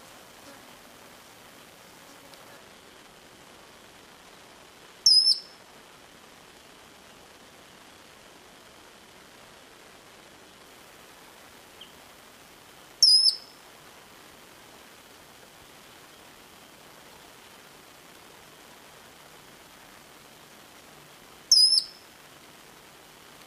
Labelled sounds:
Ochre-lored Flatbill (Tolmomyias flaviventris)
- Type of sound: song